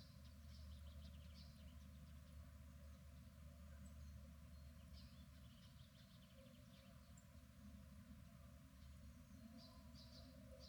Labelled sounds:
Song Thrush (Turdus philomelos)